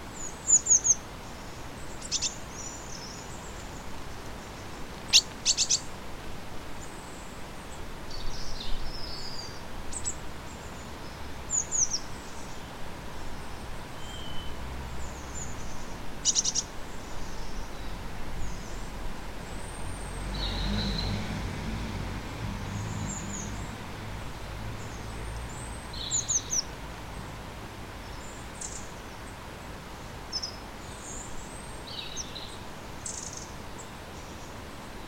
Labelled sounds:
Eurasian Blue Tit (Cyanistes caeruleus)
- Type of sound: call